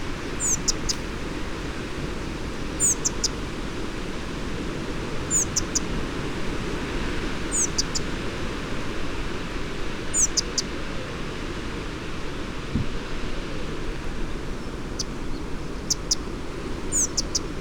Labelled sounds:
Spotted Flycatcher (Muscicapa striata)
- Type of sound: song